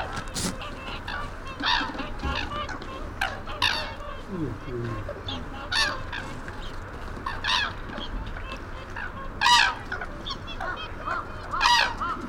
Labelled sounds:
Red-crowned Crane (Grus japonensis)
- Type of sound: call